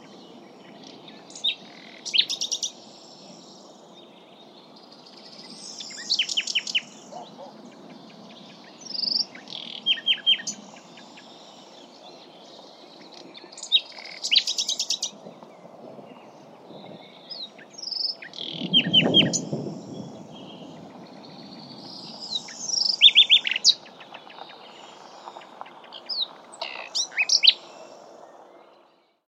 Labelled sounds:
Common Nightingale (Luscinia megarhynchos)
- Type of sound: song